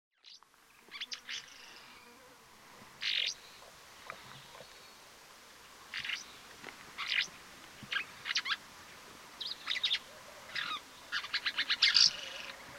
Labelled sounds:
Rock Martin (Ptyonoprogne fuligula)
- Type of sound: song
- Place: Spitzkoppe, Namibia
- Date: 2016-11-10 6:30